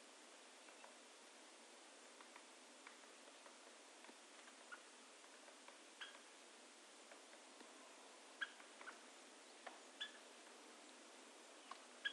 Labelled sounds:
White-backed Woodpecker (Dendrocopos leucotos)
- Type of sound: call